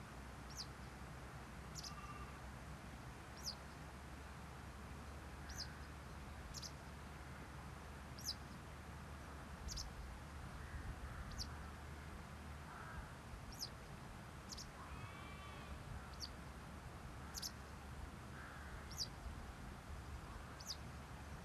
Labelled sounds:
White Wagtail (Motacilla alba)
- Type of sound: call
- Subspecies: yarrellii
- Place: Weisdale, Shetland Islands, Scotland, United Kingdom
- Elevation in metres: 20
- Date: 2023-06-02 07:30